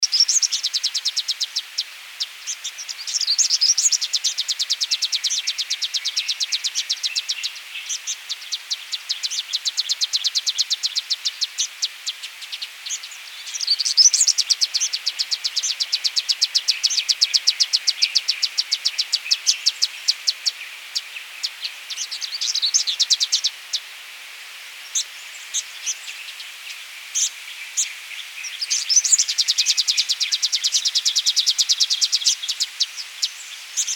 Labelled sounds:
Northern Double-collared Sunbird (Cinnyris reichenowi)
- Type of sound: song
- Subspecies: reichenowi
- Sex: male
- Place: Kirinyaga County, Kenya
- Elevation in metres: 1950
- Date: 2018-11-14 12:15
- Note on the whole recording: Thanks to James Bradley for confirming the ID